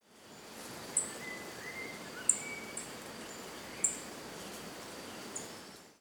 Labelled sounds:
Song Thrush (Turdus philomelos)
- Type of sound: flight call
- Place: Marnaves, Tarn, Occitanie, France
- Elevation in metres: 460
- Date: 2020-06-21 10:05